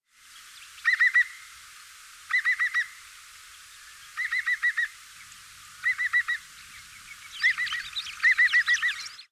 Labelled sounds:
Andean Flicker (Colaptes rupicola)
- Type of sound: call
- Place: Junin Lake, Junín, Peru
- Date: 2008-08-01 08:00
- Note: ID certainty 80%. (Archiv. tape 535 side A track 68 seq. B)